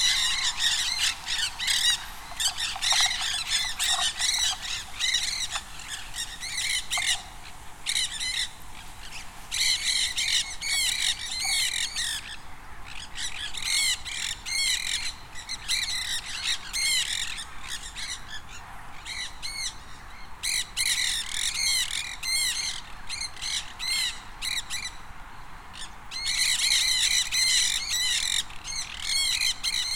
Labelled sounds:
Nanday Parakeet (Aratinga nenday)
- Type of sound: call